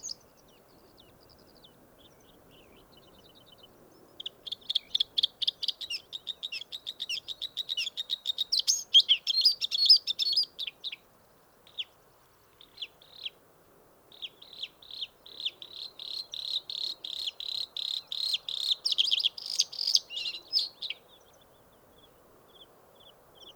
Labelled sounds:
Bluethroat (Luscinia svecica)
- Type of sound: song